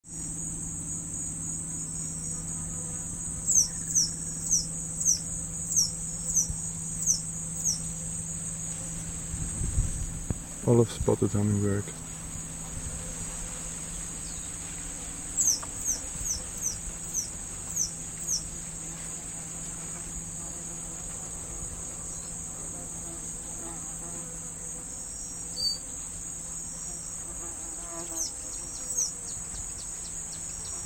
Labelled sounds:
Olive-spotted Hummingbird (Talaphorus chlorocercus)
- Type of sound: song
- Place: Sani lodge, Napo, Ecuador
- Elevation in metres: 200
- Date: 2006-11-28 7:00